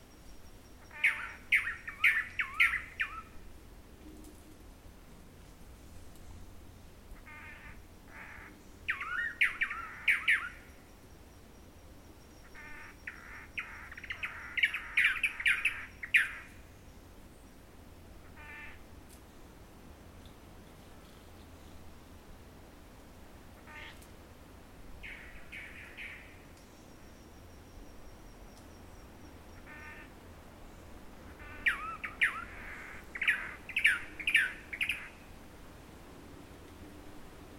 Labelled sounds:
Blue Manakin (Chiroxiphia caudata)
- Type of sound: call